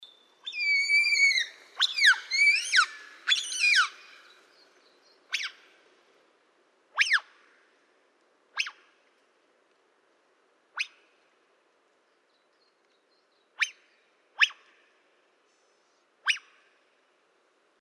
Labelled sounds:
White-throated Magpie-Jay (Calocitta formosa)
- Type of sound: call
- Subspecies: azurea
- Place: near Arriaga, Chiapas, Mexico
- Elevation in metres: 200
- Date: 2015-03-29 17:57